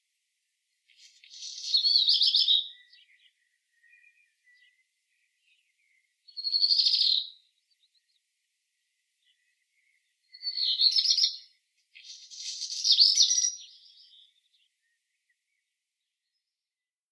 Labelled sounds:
Black Redstart (Phoenicurus ochruros)
- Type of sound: song